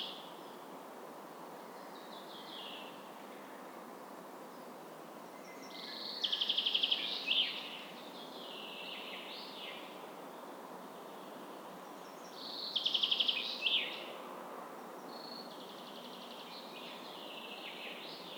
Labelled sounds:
Common Chaffinch (Fringilla coelebs)
- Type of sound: song